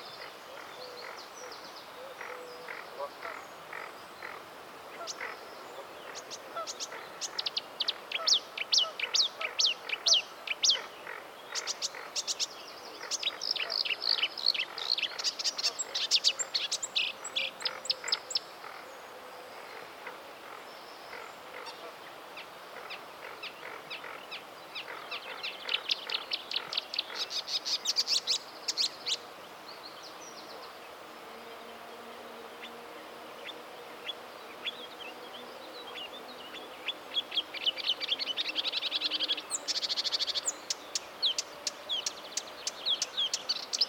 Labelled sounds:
Marsh Warbler (Acrocephalus palustris)
- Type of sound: song